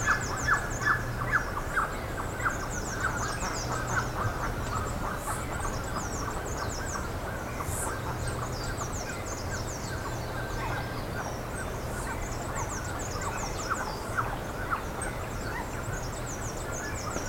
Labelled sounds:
Andean Guan (Penelope montagnii)
- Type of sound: call